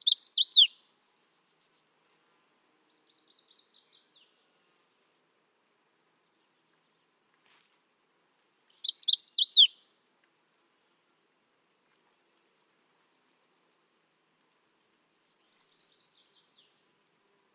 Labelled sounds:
Magnolia Warbler (Setophaga magnolia)
- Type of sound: song